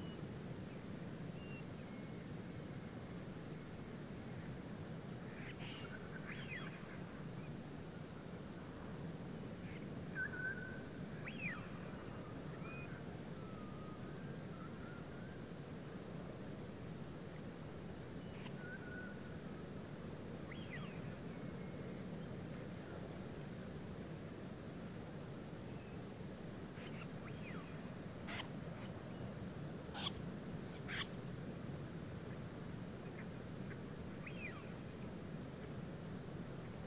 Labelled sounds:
Redwing (Turdus iliacus)
- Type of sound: nocturnal flight call